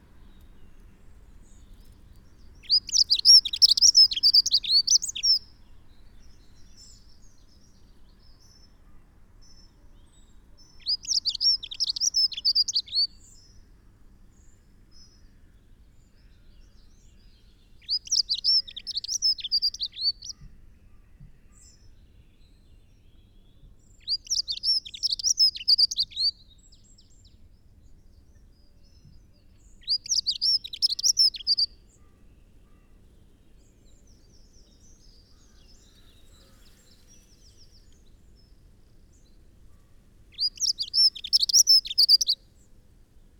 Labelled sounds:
Dunnock (Prunella modularis)
- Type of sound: song
- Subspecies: modularis
- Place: Ryedale District (near Helperthorpe), North Yorkshire, England, United Kingdom
- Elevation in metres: 80
- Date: 2019-02-13 07:07